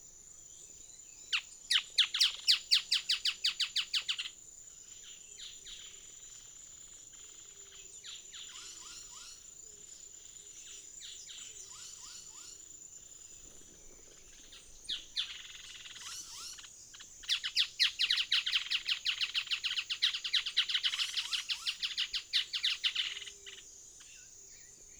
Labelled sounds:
Striated Softtail (Thripophaga macroura)
- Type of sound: song